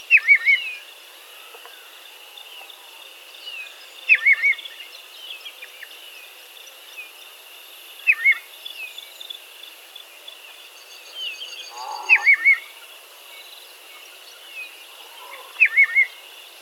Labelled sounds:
Red-faced Mousebird (Urocolius indicus)
- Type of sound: call, cattle
- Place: City of Matlosana (near Klerksdorp), Southern DC, North West, South Africa
- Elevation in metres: 1400
- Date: 2020-12-22 04:30